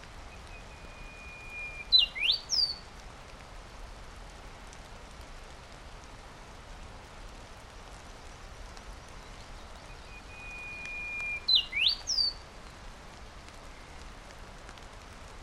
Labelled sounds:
Brown-flanked Bush Warbler (Horornis fortipes)
- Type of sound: song